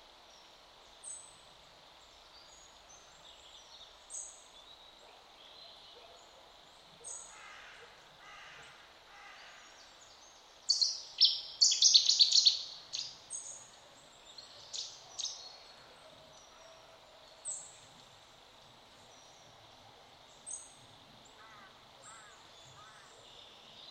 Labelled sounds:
Cetti's Warbler (Cettia cetti)
- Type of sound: song